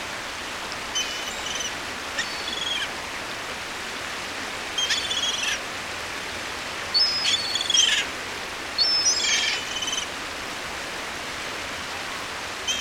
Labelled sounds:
Ring-billed Gull (Larus delawarensis)
- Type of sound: call